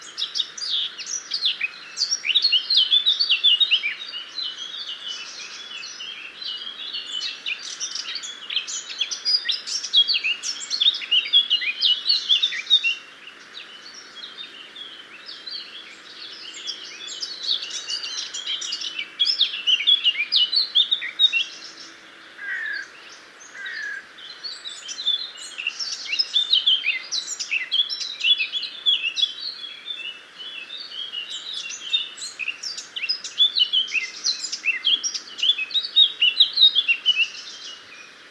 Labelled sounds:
Eurasian Blackcap (Sylvia atricapilla)
- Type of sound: song
- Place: Gerani, Chania, Crete, Greece
- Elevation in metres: 10
- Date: 2013-05-09 07:00